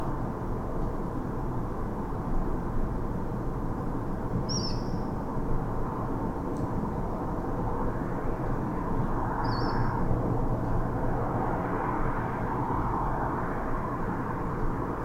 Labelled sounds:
Eurasian Coot (Fulica atra)
- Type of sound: nocturnal flight call
- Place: Pihlajamäki, Helsinki, Uusimaa, Finland
- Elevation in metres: 40
- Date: 2022-04-17 00:15